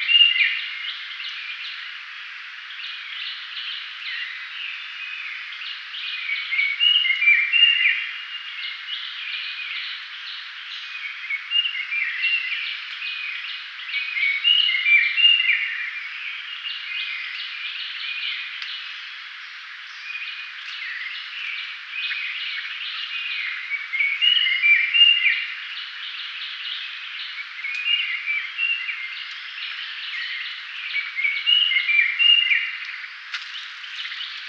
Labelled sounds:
Dapple-throat (Arcanator orostruthus)
- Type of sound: song